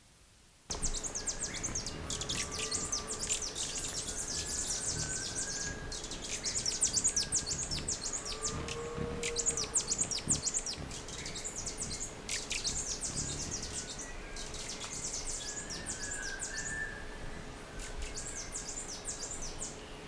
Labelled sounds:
Tyrian Metaltail (Metallura tyrianthina)
- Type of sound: song
- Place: La Colorada, Arcabuco, Boyacá, Colombia
- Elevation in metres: 2720